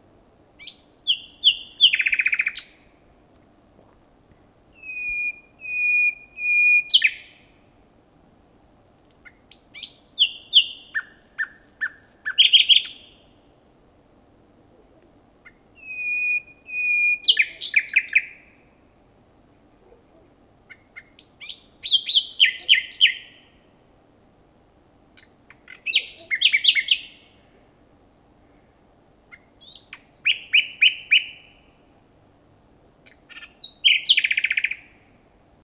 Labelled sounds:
Common Nightingale (Luscinia megarhynchos)
- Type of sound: song